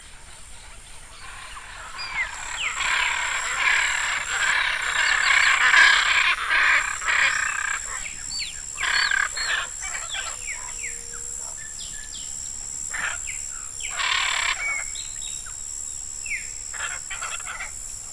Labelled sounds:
Hyacinth Macaw (Anodorhynchus hyacinthinus)
- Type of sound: ID certainty 100%. (Archiv. tape 377 side B track 28 seq. A)